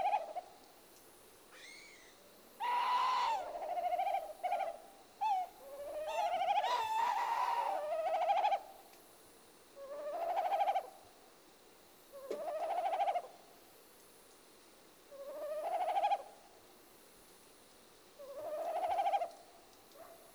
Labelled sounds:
Tawny Owl (Strix aluco)